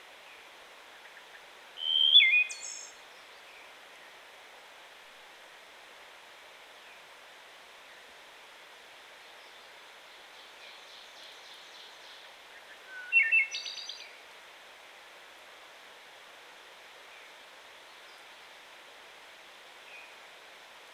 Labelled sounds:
Wood Thrush (Hylocichla mustelina)
- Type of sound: song